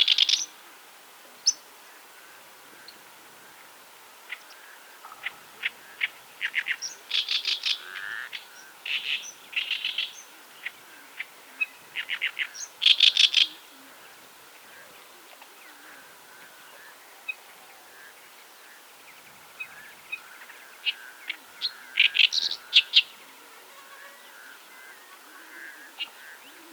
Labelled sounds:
Oriental Reed Warbler (Acrocephalus orientalis)
- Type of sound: song